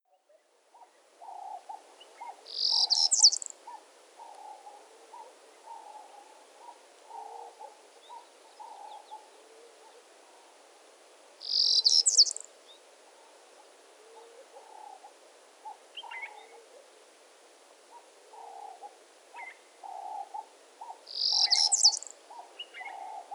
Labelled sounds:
Cinnamon-breasted Bunting (Emberiza tahapisi)
- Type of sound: call
- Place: Karee Kloof Private Nature Reserve, Free State, South Africa
- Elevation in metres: 1400
- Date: 2018-07-12 11:04